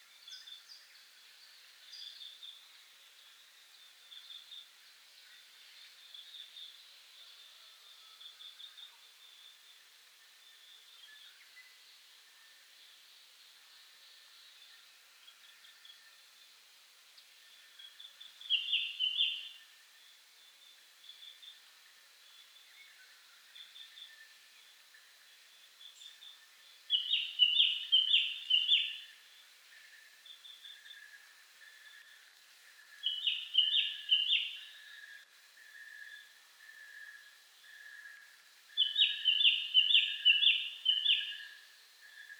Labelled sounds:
Red-tailed Greenbul (Criniger calurus)
- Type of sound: call
- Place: Kanyanchu, Kibale Forest, Uganda
- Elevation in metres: 1400
- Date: 2015-03-05 07:09